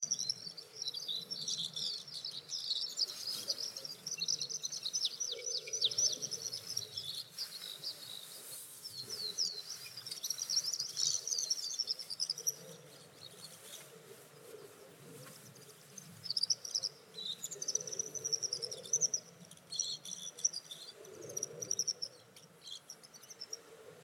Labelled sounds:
Pechora Pipit (Anthus gustavi)
- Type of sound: song
- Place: Hengsha Island, Shanghai, Chongming, China
- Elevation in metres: 0
- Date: 2014-05-04 11:09